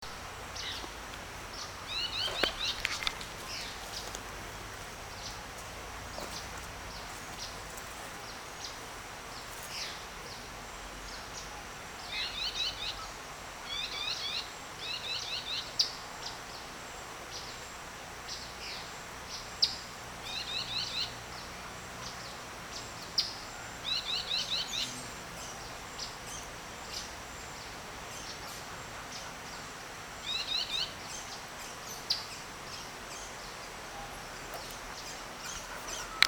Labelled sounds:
Tawny-crowned Greenlet (Tunchiornis ochraceiceps)
- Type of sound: song
- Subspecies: pallidipectus
- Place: Lancetilla Botanical Gardens (Tela), Honduras
- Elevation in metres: 30
- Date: 2017-10-04 14:30